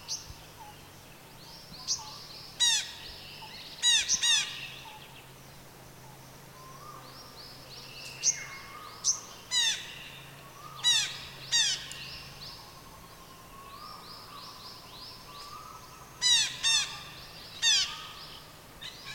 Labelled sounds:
Red-breasted Parakeet (Psittacula alexandri)
- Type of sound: call